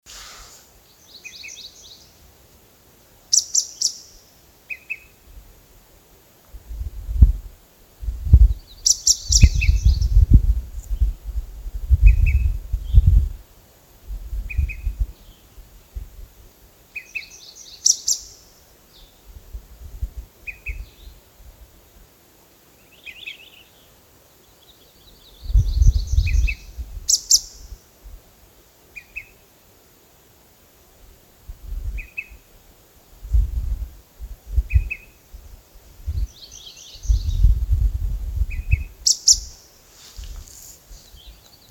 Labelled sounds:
Olive-sided Flycatcher (Contopus cooperi)
- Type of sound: call
- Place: Mt. Bolivar Trail, Coos County, Oregon, United States
- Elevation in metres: 1000
- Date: 2021-06-25 08:02